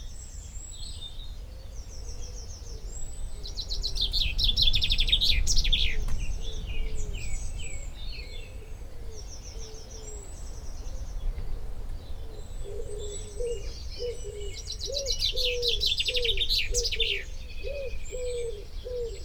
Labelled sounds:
Common Chaffinch (Fringilla coelebs)